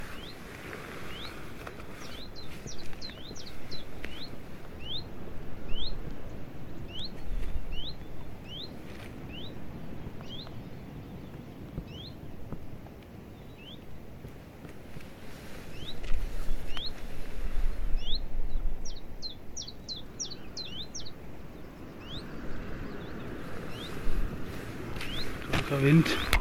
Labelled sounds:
Common Chiffchaff (Phylloscopus collybita)
- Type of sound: call
- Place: Altmarkkreis Salzwedel (near Klötze), Sachsen-Anhalt, Germany
- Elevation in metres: 60
- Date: 2021-05-03 07:50
- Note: Olympus LS-P2 - recording not modified